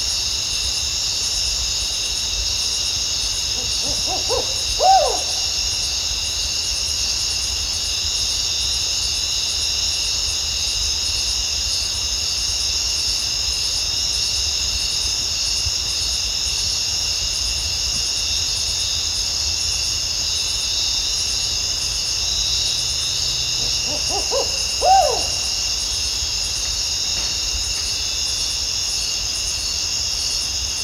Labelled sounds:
Black-and-white Owl (Strix nigrolineata)